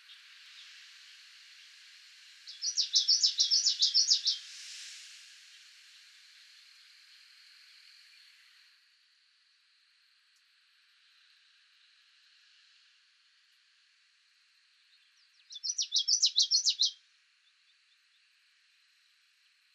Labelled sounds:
Common Yellowthroat (Geothlypis trichas)